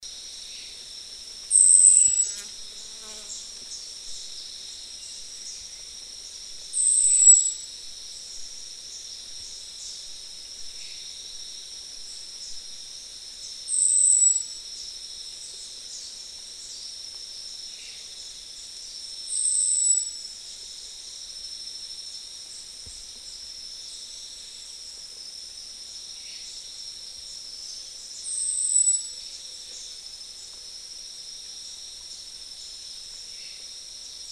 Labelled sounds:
Long-tailed Bush Warbler (Locustella caudata)
- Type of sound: song
- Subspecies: unicolor
- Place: Mount Kitanglad, Mindanao, Philippines
- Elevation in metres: 2500
- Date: 2001-02-13 09:51